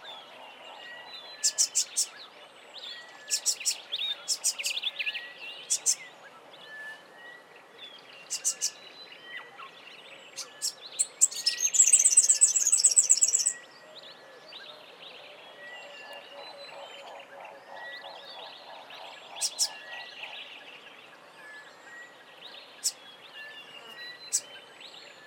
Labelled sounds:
Southern Double-collared Sunbird (Cinnyris chalybeus)
- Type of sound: song